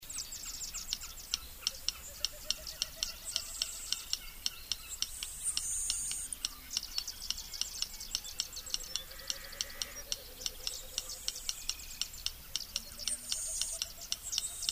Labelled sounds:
Yellow Rail (Coturnicops noveboracensis)
- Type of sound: song
- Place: Invermay No. 305 (near Invermay), Division No. 9, Saskatchewan, Canada
- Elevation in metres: 550
- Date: 2013-06-30 05:00
- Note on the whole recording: Uploaded by Ian Cruickshank